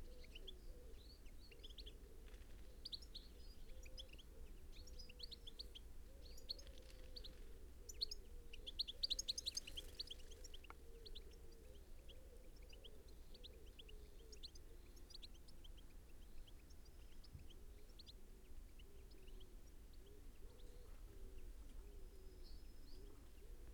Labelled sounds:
European Goldfinch (Carduelis carduelis)
- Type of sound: song